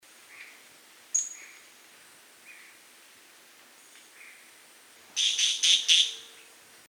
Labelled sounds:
Red-headed Manakin (Ceratopipra rubrocapilla)
- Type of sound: call
- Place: Estação Ecológica de Murici, Murici, Alagoas, Brazil
- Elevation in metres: 540
- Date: 2007-04-17 9:53
- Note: DCB 576-6Bc